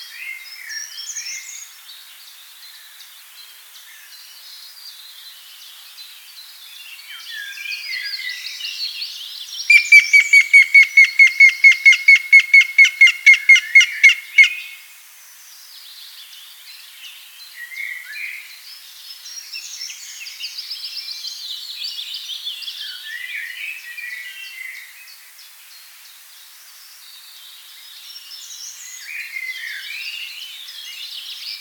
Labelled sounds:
Grey-headed Woodpecker (Picus canus)
- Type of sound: song